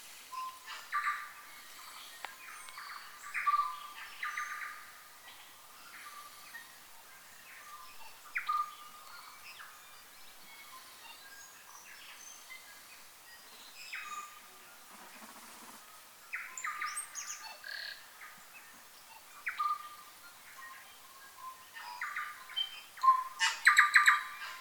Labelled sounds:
Tui (Prosthemadera novaeseelandiae)
- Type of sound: song
- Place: Stewart Island / Rakiura (near Oban), Southland District, Southland, New Zealand
- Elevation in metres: 30
- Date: 2012-01-06 05:30
- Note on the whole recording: Edirol R09 - Senneheiser ME66